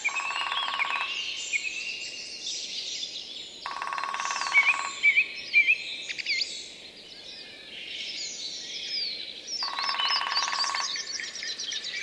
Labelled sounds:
Lesser Spotted Woodpecker (Dryobates minor)
- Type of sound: drumming